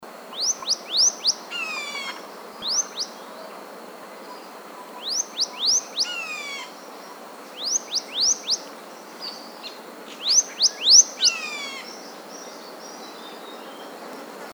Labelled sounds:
Scarlet Minivet (Pericrocotus speciosus)
- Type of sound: song
- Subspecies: semiruber
- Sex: male
- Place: east of Ho Tuyen Lam Lake, Dalat Plateau, Lam Ha District, Lâm Đồng, Vietnam
- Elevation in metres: 1500
- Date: 2014-03-04 16:05